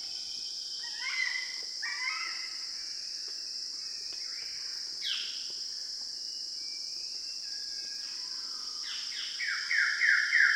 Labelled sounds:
Wilson's Bird-of-paradise (Diphyllodes respublica)
- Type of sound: song